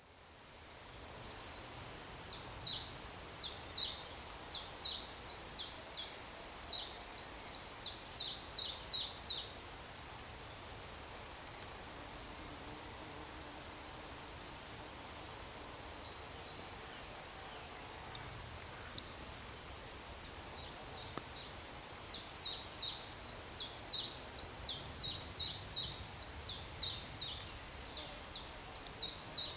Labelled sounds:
Common Chiffchaff (Phylloscopus collybita)
- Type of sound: song
- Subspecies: collybita
- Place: Domaine des Bois, Échenevex, Ain, France
- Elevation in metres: 500
- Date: 2014-03-16 16:00